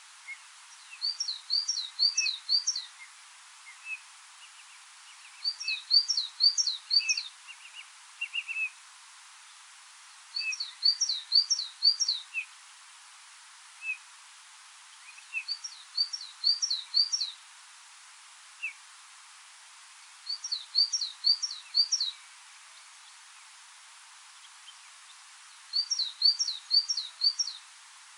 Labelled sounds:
Coal Tit (Periparus ater)
- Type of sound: song